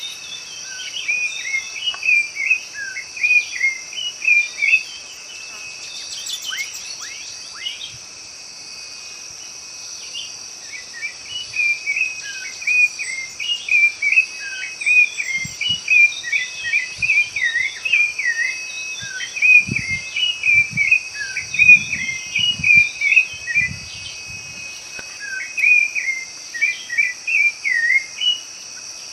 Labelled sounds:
Rufous-bellied Thrush (Turdus rufiventris)
- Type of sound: song
- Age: adult
- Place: Piscicultura - Goiânia, Goiânia, Goiás, Brazil
- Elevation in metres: 700
- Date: 2020-10-17 7:58